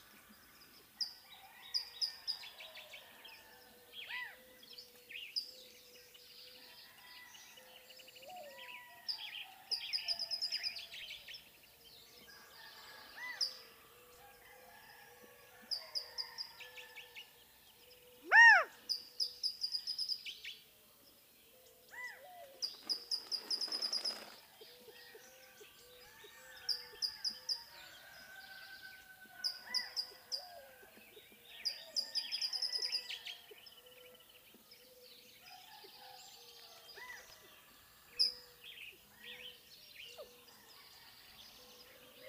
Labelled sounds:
California Quail (Callipepla californica)